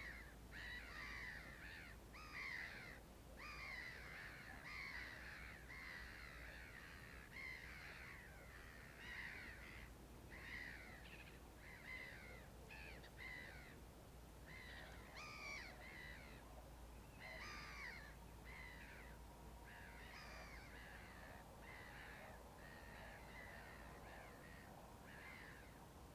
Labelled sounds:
Black-headed Gull (Chroicocephalus ridibundus)
- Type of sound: flight call